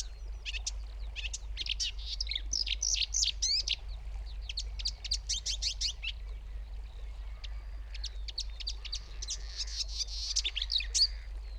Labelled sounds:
Marsh Warbler (Acrocephalus palustris)
- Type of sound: song